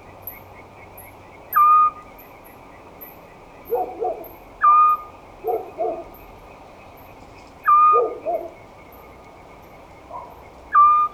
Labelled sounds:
Eurasian Scops Owl (Otus scops)
- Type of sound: song